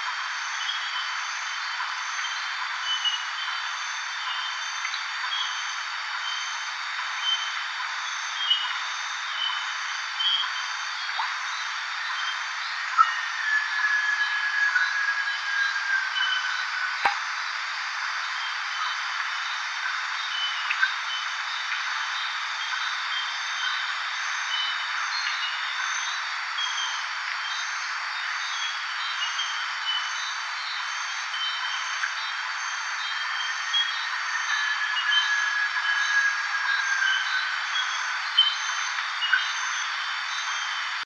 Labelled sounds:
White-winged Potoo (Nyctibius leucopterus)
- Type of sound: song